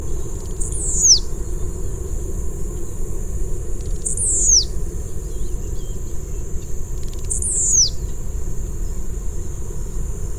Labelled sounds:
Blue-black Grassquit (Volatinia jacarina)
- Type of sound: song
- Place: Minatitlan, refineria de SAnta Alejandrina, Veracruz, Mexico
- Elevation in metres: 40
- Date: 2013-09-03 09:00